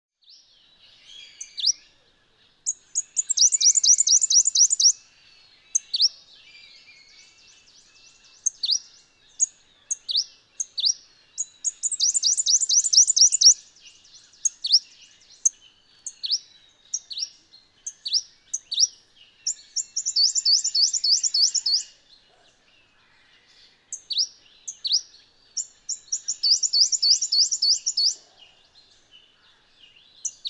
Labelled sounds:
Western Crowned Warbler (Phylloscopus occipitalis)
- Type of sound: call
- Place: Srinagar--Shankaracharya Forest, Jammu and Kashmir, India
- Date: 2019-07-05 5:25